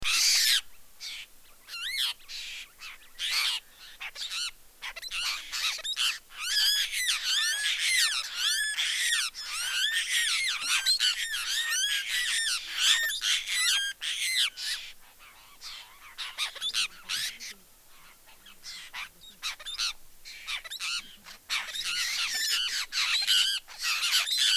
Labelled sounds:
Apostlebird (Struthidea cinerea)
- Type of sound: call
- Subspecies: cinerea
- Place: Victoria; Hatta-Kulkyne National Park, N, Australia
- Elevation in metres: 50
- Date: 2015-10-20 12:46